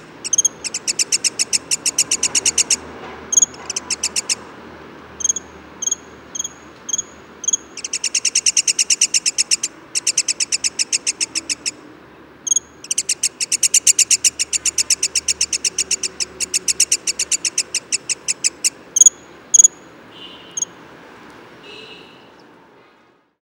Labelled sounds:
Black-headed Sibia (Heterophasia desgodinsi)
- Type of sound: alarm call